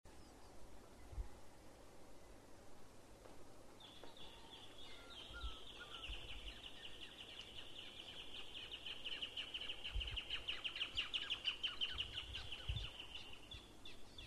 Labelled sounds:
Chestnut-backed Thornbird (Phacellodomus dorsalis)
- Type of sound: call, song
- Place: rd to Chuquibamba, Maranon Valley, Peru
- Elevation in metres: 1800
- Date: 2006-06-20 08:00